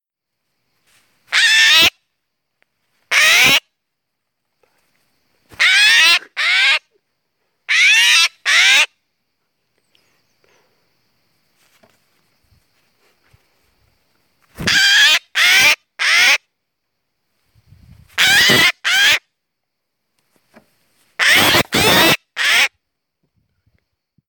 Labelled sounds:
Eurasian Jay (Garrulus glandarius)
- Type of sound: alarm call
- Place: Albenga (near Reg. Marixe), Provincia di Savona, Liguria, Italy
- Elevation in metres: 80
- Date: 2017-07-02 11:00